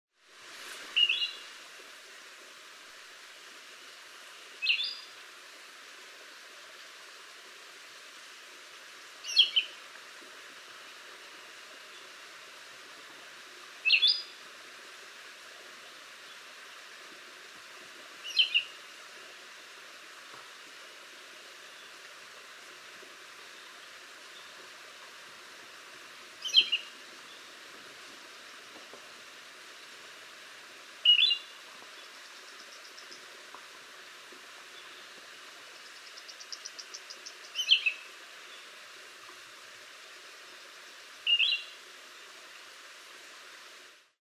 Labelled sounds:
Andean Solitaire (Myadestes ralloides)
- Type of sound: song
- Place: Old Florencia road, Caquetá, Colombia
- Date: 2021-11-17 16:30